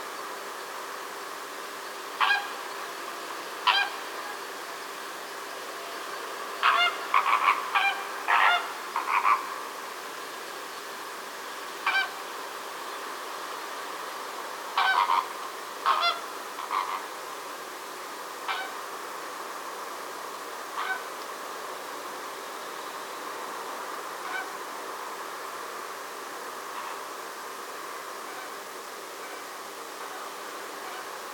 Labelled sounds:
Greater Flamingo (Phoenicopterus roseus)
- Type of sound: nocturnal flight call
- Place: Premià de Mar, Spain
- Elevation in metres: 0
- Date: 2021-02-11 04:00